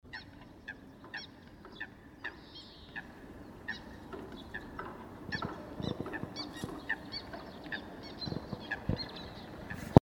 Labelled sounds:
Eurasian Coot (Fulica atra)
- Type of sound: call
- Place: Gmina Pszczyna (near Wisła Wielka), pszczyński, śląskie, Poland
- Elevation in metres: 240
- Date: 2017-07-18 08:00
- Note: Habitat: Shallow lake covered with reeds